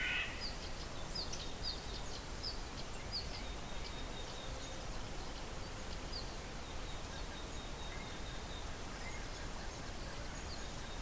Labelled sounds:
Green-breasted Bushshrike (Malaconotus gladiator)
- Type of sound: song